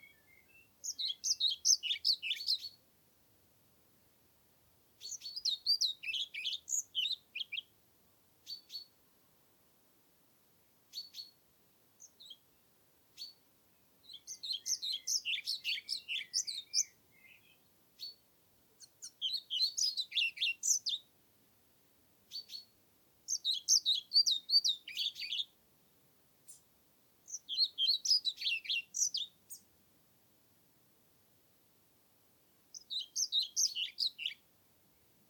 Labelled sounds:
European Pied Flycatcher (Ficedula hypoleuca)
- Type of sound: song